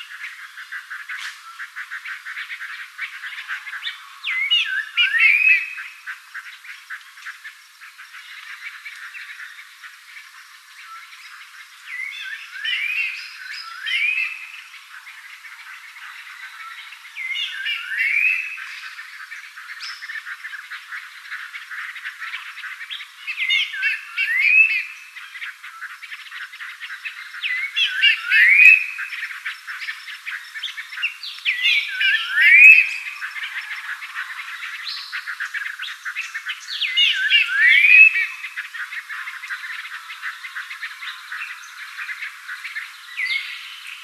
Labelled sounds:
Tanzanian Illadopsis (Illadopsis distans)
- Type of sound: song